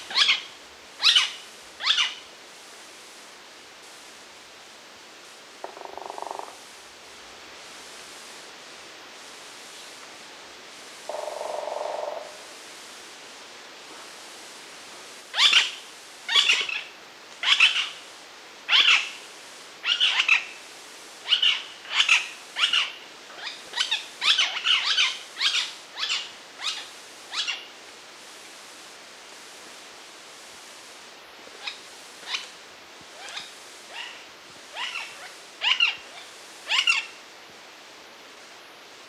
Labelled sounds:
Ochre-backed Woodpecker (Celeus ochraceus)